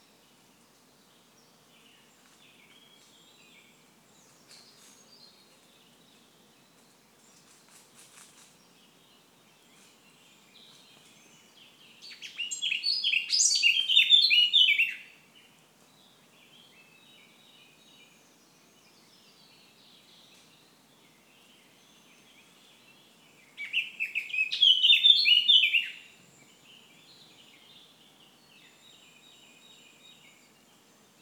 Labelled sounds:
Eurasian Blackcap (Sylvia atricapilla)
- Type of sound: song